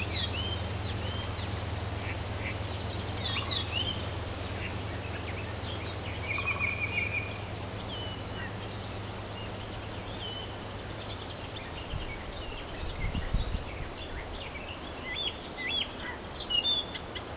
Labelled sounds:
Blyth's Reed Warbler (Acrocephalus dumetorum)
- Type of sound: song